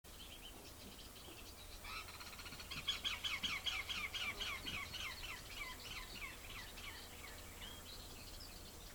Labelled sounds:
Great Spotted Cuckoo (Clamator glandarius)
- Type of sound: song
- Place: adamuz, córdoba, andalucía, Spain
- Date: 2017-03-28
- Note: Grabado en bosque mediterráneo con matorral. Los audios de este día están recogidos desde dentro de un hide, por eso tienen un volumen tan bajo